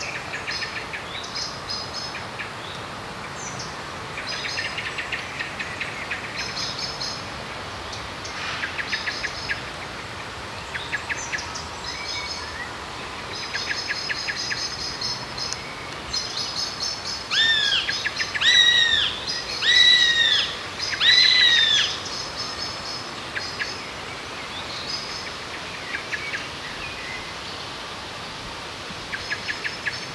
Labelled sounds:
Northern Goshawk (Accipiter gentilis)